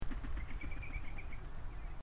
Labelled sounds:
Eurasian Whimbrel (Numenius phaeopus)
- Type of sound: flight call
- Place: South Holland District, Lincolnshire, England, United Kingdom
- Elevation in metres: 0
- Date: 2022-01-12 08:30
- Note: Flight call from lone wintering bird